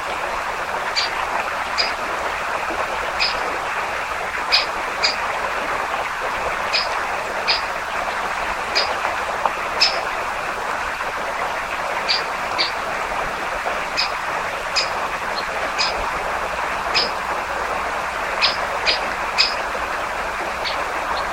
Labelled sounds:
Great Spotted Woodpecker (Dendrocopos major)
- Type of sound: call